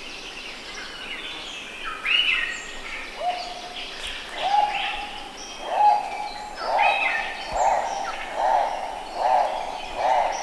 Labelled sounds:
Schalow's Turaco (Tauraco schalowi)
- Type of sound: song